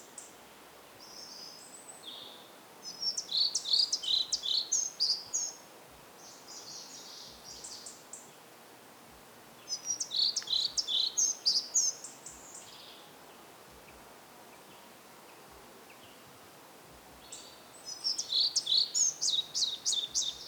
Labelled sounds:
Semicollared Flycatcher (Ficedula semitorquata)